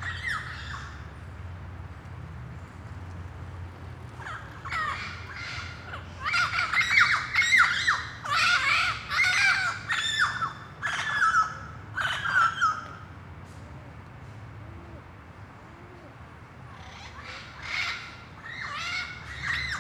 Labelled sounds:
Yellow-headed Amazon (Amazona oratrix)
- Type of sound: call